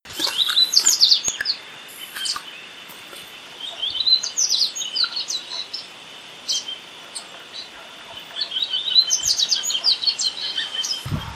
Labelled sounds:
Double-collared Seedeater (Sporophila caerulescens)
- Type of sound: song
- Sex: male
- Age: adult
- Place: Setor Samambaia, mata seca, perto da UFG-Agronomia, Goiânia-Goiás, Brazil
- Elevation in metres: 750
- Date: 2019-08-22 14:05